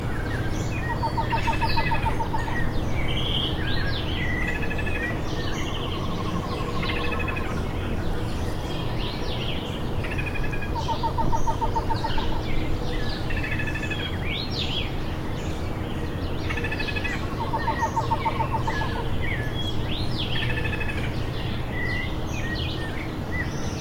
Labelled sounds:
Grey-capped Cuckoo (Coccyzus lansbergi)
- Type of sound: song
- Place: Bosque Protector Cerro Blanco, Guayaquil, Guayas, Ecuador
- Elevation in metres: 50
- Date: 2020-02-14 07:15